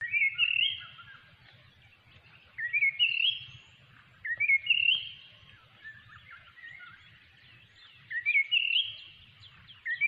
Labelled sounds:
Rüppell's Robin-Chat (Cossypha semirufa)
- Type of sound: song
- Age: adult
- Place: Loitokitok forest near the outward bound school, Kenya
- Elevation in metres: 1800
- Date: 2021-10-09 13:06
- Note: in riverine woodlands